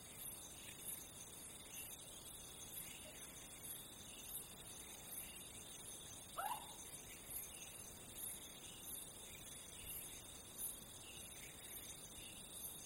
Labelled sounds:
Sunda Scops Owl (Otus lempiji)